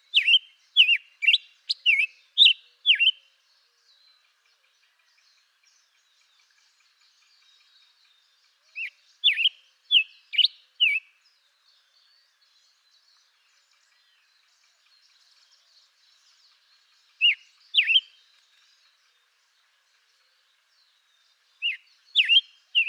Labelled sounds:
Hepatic Tanager (Piranga hepatica)
- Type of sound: subsong